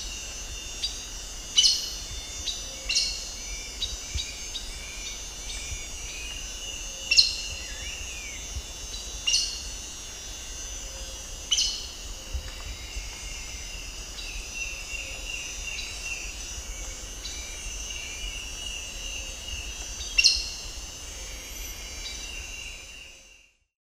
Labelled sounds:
Black-necked Aracari (Pteroglossus aracari)
- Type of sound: song